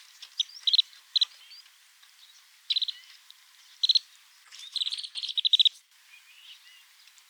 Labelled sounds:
Temminck's Stint (Calidris temminckii)
- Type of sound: flight call
- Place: Saint-Laurent-d'Aigouze, Gard, Occitanie, France
- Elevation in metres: 0
- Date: 2017-07-30 06:30